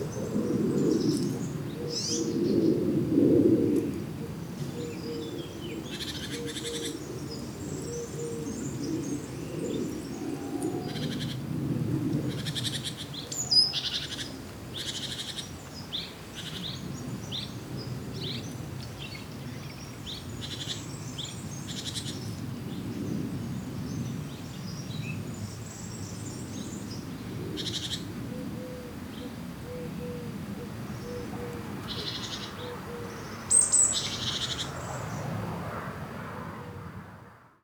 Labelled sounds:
Great Tit (Parus major)
- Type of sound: call